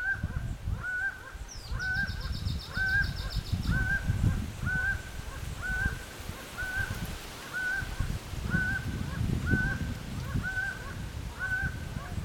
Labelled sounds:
Laughing Falcon (Herpetotheres cachinnans)